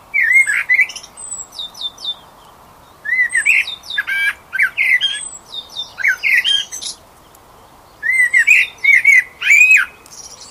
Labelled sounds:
Common Blackbird (Turdus merula)
- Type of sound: song